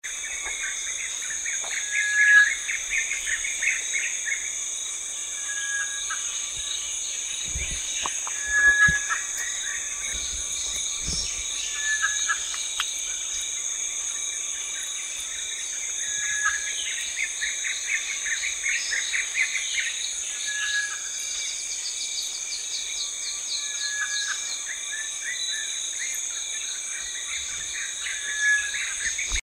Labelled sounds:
Fire-crested Alethe (Alethe castanea)
- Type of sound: song
- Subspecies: castanea
- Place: Korup National Park, Cameroon
- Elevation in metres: 100
- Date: 2012-03-29
- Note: Skulking bird keeping to the undergrowth